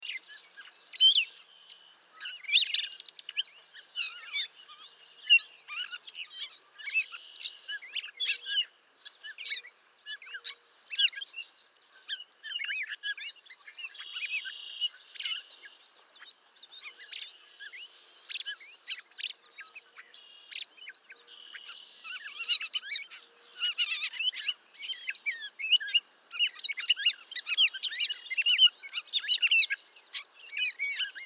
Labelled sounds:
Grey Catbird (Dumetella carolinensis)
- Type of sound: call, song
- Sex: male
- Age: adult
- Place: Magee Marsh - boardwalk, Lucas County, Ohio, United States
- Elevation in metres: 170
- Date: 2023-05-16 09:49
- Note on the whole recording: vocal interactions of four birds within a meter or two of each other in beach scrub, another bird singing below them; gain lowered for one stretch because of boat offshore; interval shortened at 2:36, more from two birds still in view